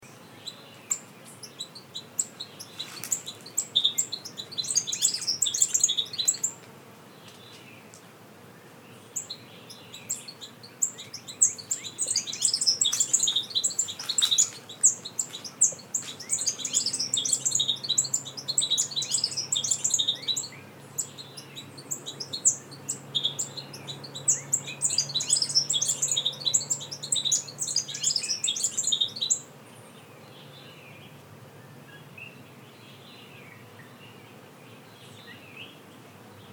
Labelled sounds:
Antillean Euphonia (Chlorophonia musica)
- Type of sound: call, chatter
- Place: Maricao State Forest, Maricao, Puerto Rico
- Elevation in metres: 750
- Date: 2014-03-09 11:45
- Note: Light chip calls and occasional chattering between same pair as in XC173673. Habitat is humid montane forest